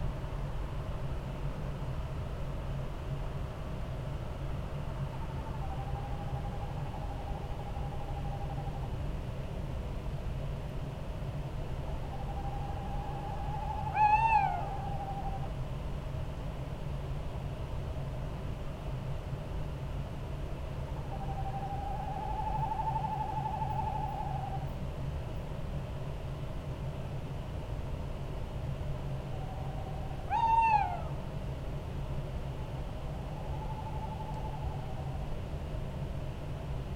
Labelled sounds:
Tawny Owl (Strix aluco)
- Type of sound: call